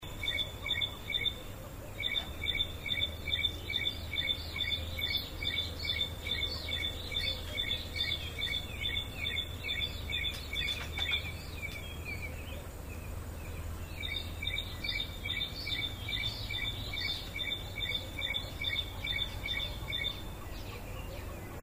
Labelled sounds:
Stierling's Wren-Warbler (Calamonastes stierlingi)
- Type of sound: song
- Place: Hoedspruit, South Africa
- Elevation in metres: 523
- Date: 2009-01-12 10:45